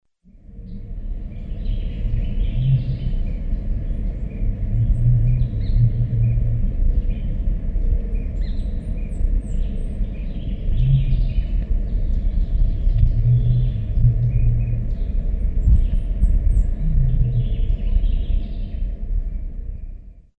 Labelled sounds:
Blue-billed Curassow (Crax alberti)
- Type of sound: song
- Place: Reserva Los Besotes_Vereda Los Besotes (Cerro Los Besotes), municipio Valledupar, Cesar, Colombia
- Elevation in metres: 600
- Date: 2001-05-28
- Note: Gutturals songs but with ECHO because a natural wall of maybe 60 m of tall was present at the site. The bird was togheter of this wall, maybe at 30 m or less. A natural sound record